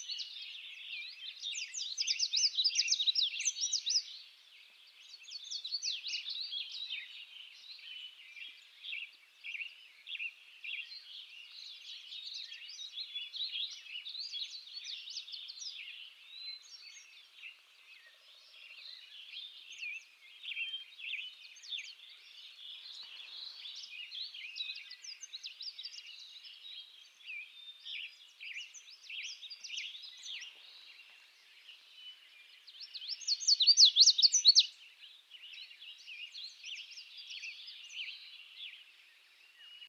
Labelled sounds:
Red-faced Warbler (Cardellina rubrifrons)